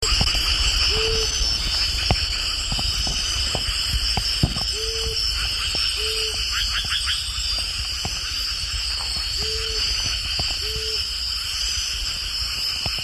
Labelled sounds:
Papuan Hawk-Owl (Uroglaux dimorpha)
- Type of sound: call
- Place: Karawari Lodge, East Sepik Province, Papua New Guinea
- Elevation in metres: 50
- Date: 2004-08-09 21:00
- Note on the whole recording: One of the first recordings of this rare species, the vocalizations were unknown until 2003 when Richard Webster and I heard a strange deep double hoot outside our cabin early one morning, and came out to find it was Papuan Hawk Owl. There is a lot of misinformation and speculation out there about the voice of this species, but this is the usual call at Karawari and I have heard much the same along the Elevala in Western Province. We saw it at Karawari most years subsequent to this. Note the GPS location is approximate as I find it very hard to locate exactly where we are on this version of google maps